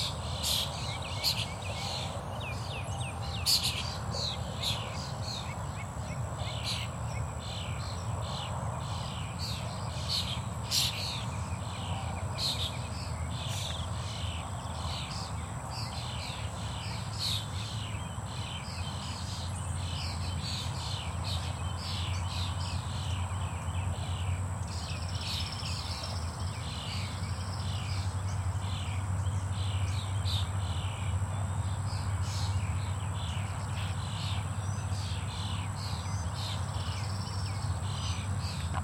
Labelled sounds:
Common Starling (Sturnus vulgaris)